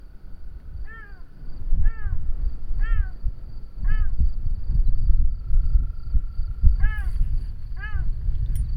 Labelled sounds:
Ruddy Shelduck (Tadorna ferruginea)
- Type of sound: flight call
- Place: Errachidia Province, Drâa-Tafilalet, Morocco
- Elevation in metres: 700
- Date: 2019-03-20 16:00